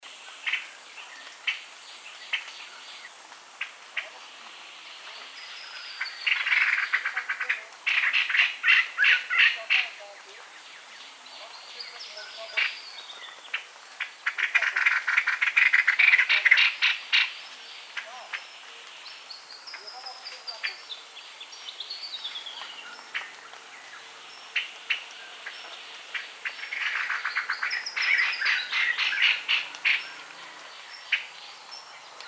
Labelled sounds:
Placid Greenbul (Phyllastrephus placidus)
- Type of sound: song
- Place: Taita Hills, Ngangao Forest, Kenya
- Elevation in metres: 1800
- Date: 2018-12-02 07:07